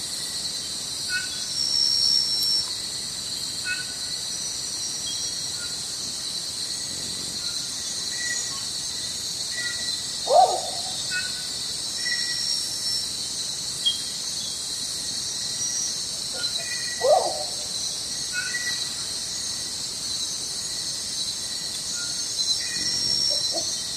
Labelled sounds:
Black-banded Owl (Strix huhula)